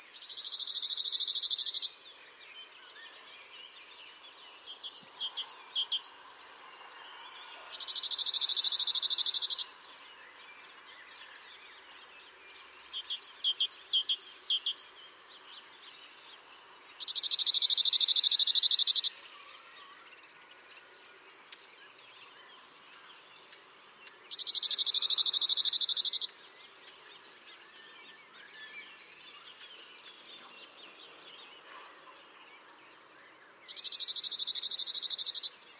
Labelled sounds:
Cirl Bunting (Emberiza cirlus)
- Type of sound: song
- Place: Verona, Verona, Veneto, Italy
- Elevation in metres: 160
- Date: 2014-04-05 09:00